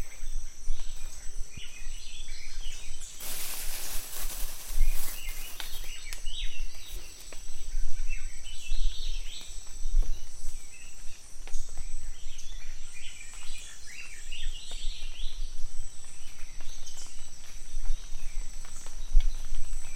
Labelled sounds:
Swainson's Thrush (Catharus ustulatus)